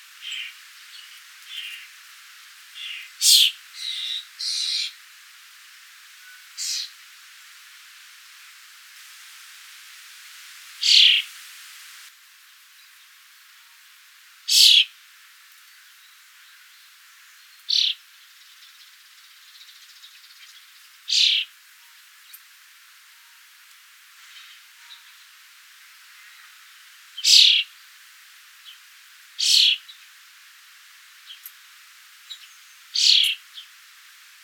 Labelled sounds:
Common Starling (Sturnus vulgaris)
- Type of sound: call
- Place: Vulturu, Comuna Maliuc, Județul Tulcea, Romania
- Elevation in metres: 0
- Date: 2014-06-26 11:00